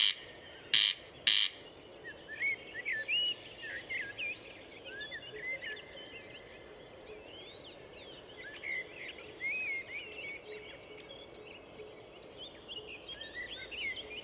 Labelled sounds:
Corn Crake (Crex crex)
- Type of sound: song